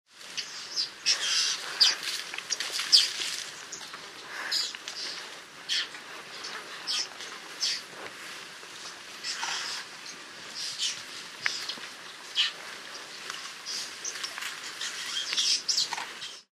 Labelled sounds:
Yellow-billed Oxpecker (Buphagus africanus)
- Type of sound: call
- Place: Mopani area, Kruger National Park, Limpopo, South Africa
- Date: 2013-02-09 10:00
- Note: On a group of Buffalo's